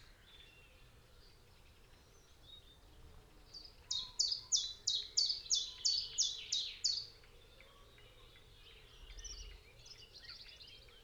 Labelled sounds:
Common Chiffchaff (Phylloscopus collybita)
- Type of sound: song